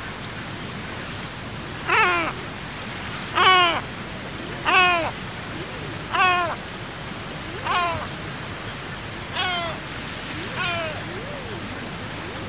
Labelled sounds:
Great Black-backed Gull (Larus marinus)
- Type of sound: call